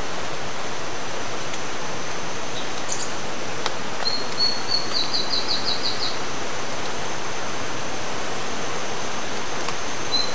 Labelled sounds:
Dull-mantled Antbird (Sipia laemosticta)